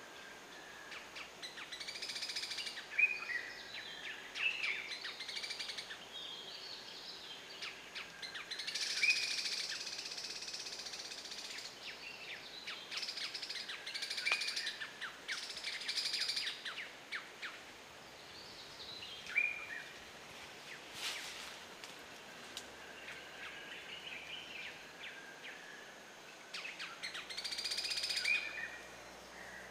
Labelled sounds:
Yellow-lored Bristlebill (Bleda notatus)